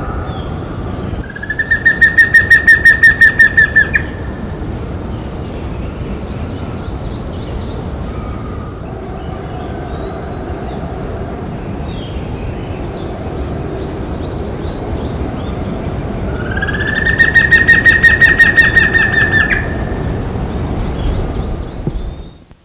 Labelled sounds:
Giant Antshrike (Batara cinerea)
- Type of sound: song